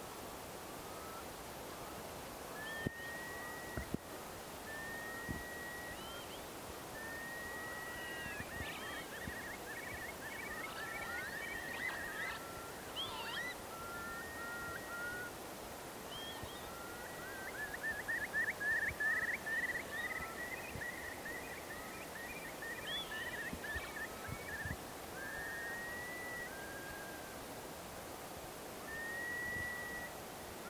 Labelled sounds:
Eurasian Curlew (Numenius arquata)
- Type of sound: song